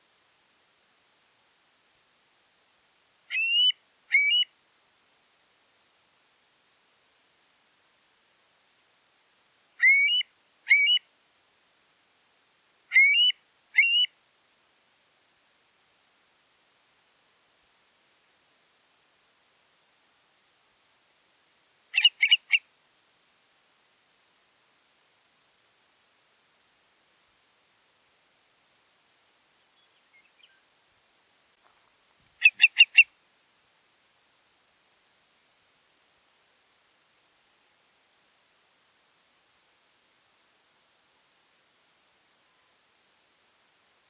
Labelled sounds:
Long-billed Curlew (Numenius americanus)
- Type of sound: call